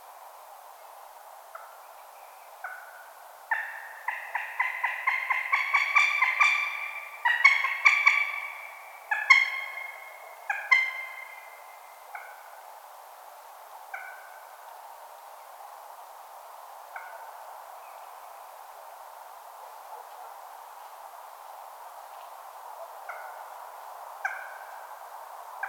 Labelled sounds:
Northern Goshawk (Accipiter gentilis)